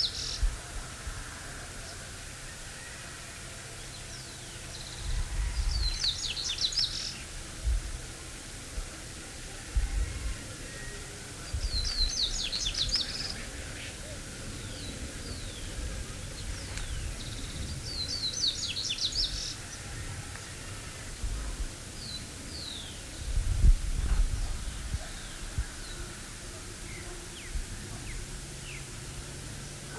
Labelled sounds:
Yellow-bellied Seedeater (Sporophila nigricollis)
- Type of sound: song